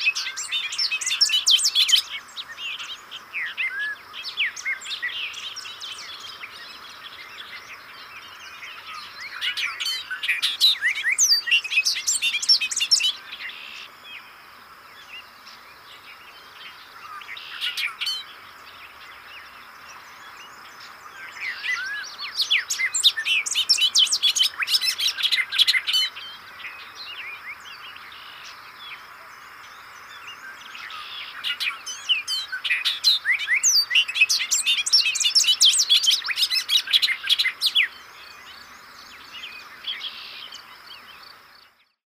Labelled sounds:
Bobolink (Dolichonyx oryzivorus)